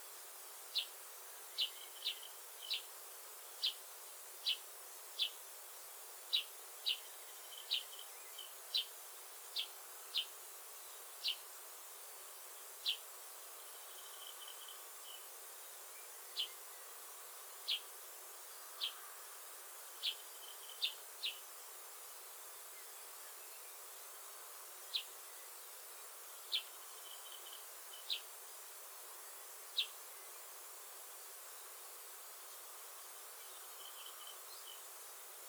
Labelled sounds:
Eurasian Tree Sparrow (Passer montanus)